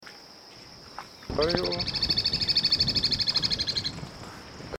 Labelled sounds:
Checkered Woodpecker (Veniliornis mixtus)
- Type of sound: call
- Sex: female
- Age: adult
- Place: Barra do Quaraí, Rio Grande do Sul, Brazil
- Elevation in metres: 50
- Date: 2019-11-25 07:00